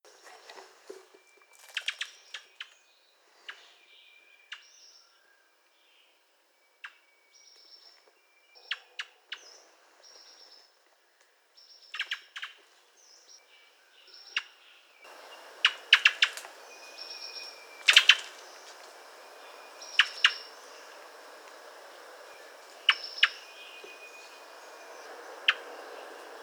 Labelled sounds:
Japanese Thrush (Turdus cardis)
- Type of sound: alarm call
- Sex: male
- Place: Pak Sha O, Sai Kung District, New Territories, Hong Kong, China
- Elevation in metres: 70
- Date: 2019-01-19 16:00
- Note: Recording normalized and high pass filter applied, 6dB at 4kHz